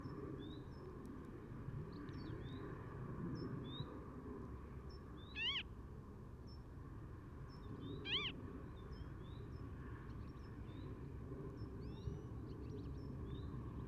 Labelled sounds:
Western Marsh Harrier (Circus aeruginosus)
- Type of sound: flight call
- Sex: male
- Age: adult
- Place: Saint-Hippolyte, Pyrénées-Orientales, Occitanie, France
- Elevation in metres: 10
- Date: 2023-02-09 14:00